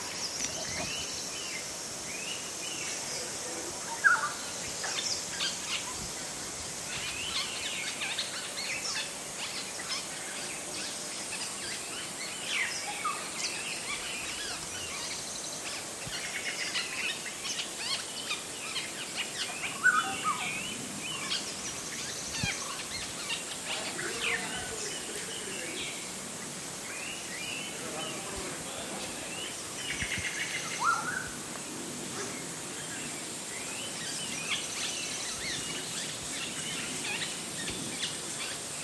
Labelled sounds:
Black-hooded Oriole (Oriolus xanthornus)
- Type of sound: call
- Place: Kalavande, Chiplun, India
- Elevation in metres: 130
- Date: 2011-05-01 09:27